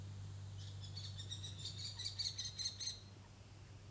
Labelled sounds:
Common Kestrel (Falco tinnunculus)
- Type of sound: begging call, call
- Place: Stretton, Rutland, England, United Kingdom
- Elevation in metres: 80
- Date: 2023-07-28 14:00